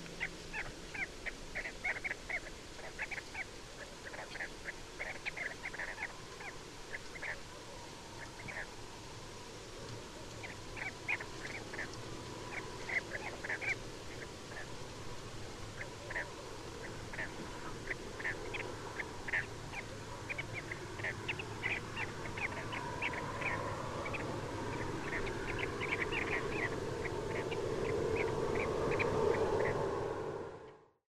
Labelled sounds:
Chestnut-bellied Sandgrouse (Pterocles exustus)
- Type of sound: flight call